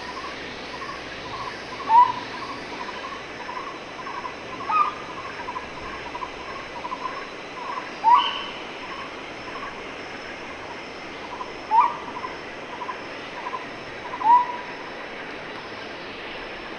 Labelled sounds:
Green-eared Barbet (Psilopogon faiostrictus)
- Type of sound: call